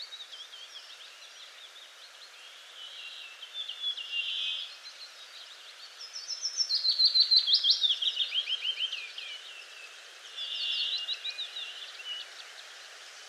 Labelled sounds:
Willow Warbler (Phylloscopus trochilus)
- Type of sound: song